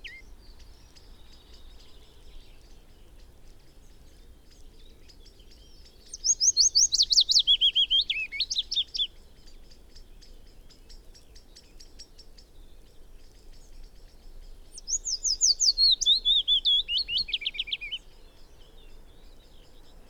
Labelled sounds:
Willow Warbler (Phylloscopus trochilus)
- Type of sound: song